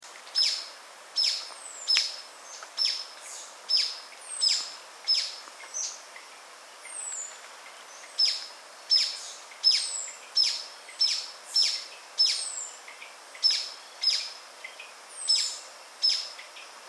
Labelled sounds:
Golden-bellied Flycatcher (Myiodynastes hemichrysus)
- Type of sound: call
- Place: Kakintú, Chiriqui, Panama
- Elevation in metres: 1100
- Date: 2012-08-21 09:00